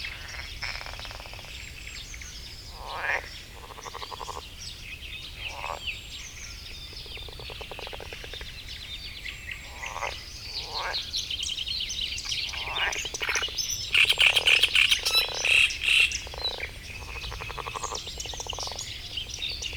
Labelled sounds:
Marsh Frog (Pelophylax ridibundus)
- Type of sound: advertisement call